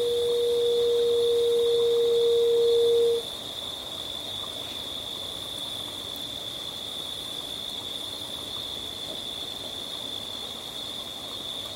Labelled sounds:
Buff-spotted Flufftail (Sarothrura elegans)
- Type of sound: call